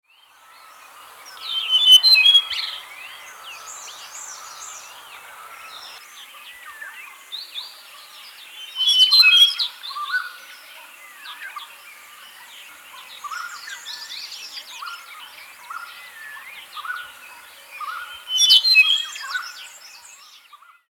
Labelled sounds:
White-tailed Robin (Myiomela leucura)
- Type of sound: song
- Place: Lava, Darjeeling, West Bengal, India
- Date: 2001-04-03